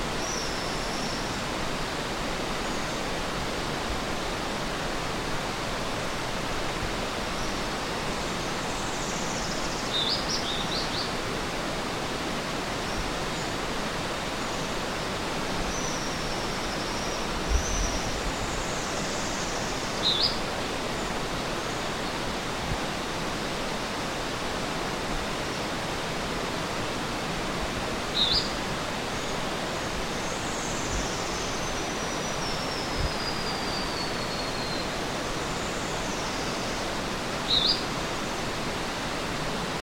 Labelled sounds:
Greenish Elaenia (Myiopagis viridicata)